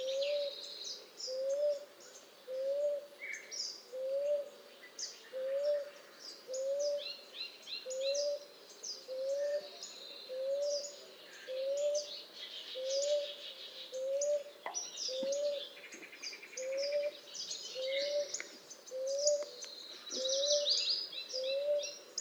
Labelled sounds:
Common Ground Dove (Columbina passerina)
- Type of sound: song